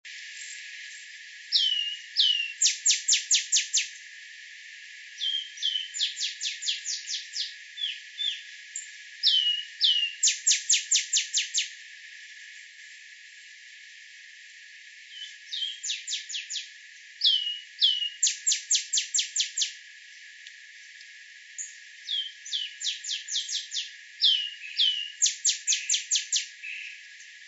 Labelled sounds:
Green-backed Sparrow (Arremonops chloronotus)
- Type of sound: song
- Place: Lamanai Archaeological Site, Indian Church Village, Orangewalk Distric, Belize
- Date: 2005-03-23